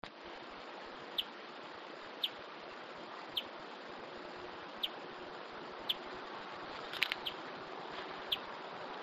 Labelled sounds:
Guianan Tyrannulet (Zimmerius acer)
- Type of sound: call
- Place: Serra dos Carajás, PA, Brazil